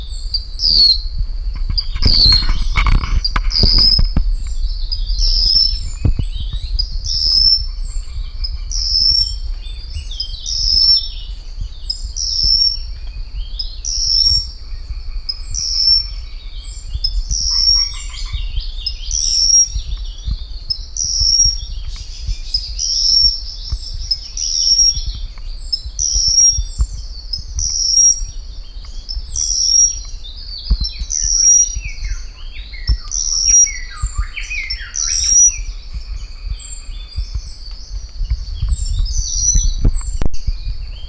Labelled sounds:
Taliabu Bush Warbler (Locustella portenta)
- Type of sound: song
- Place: South Taliabu, Kepulauan Sula Regency, North Maluku, Indonesia
- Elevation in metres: 1300
- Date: 2018-02-01 10:00